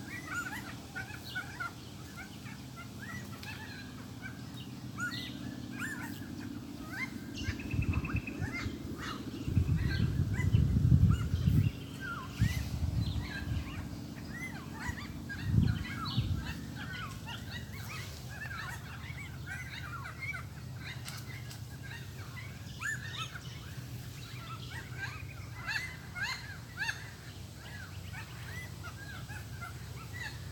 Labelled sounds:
Helmeted Friarbird (Philemon buceroides)